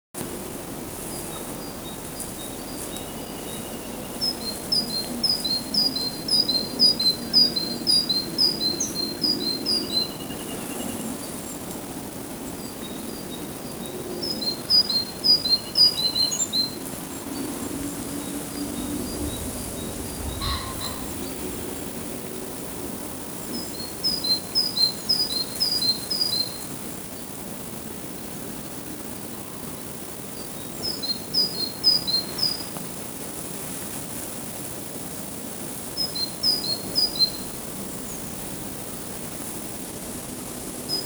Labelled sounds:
Great Tit (Parus major)
- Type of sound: call, song
- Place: Bratislava, Bratislava IV, Bratislava Region, Slovakia
- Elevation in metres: 140
- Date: 2022-01-18 09:30
- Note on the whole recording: High-passed and normalized, a bird on the edge of the forest and meadow, cold weather 1 degree Celsius